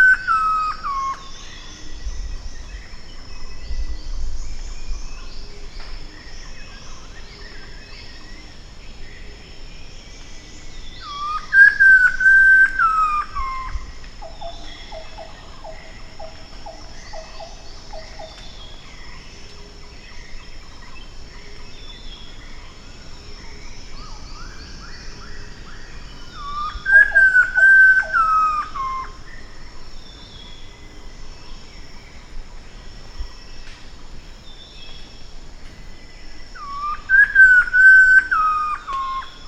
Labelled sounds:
Black-throated Wren-Babbler (Turdinus atrigularis)
- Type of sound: song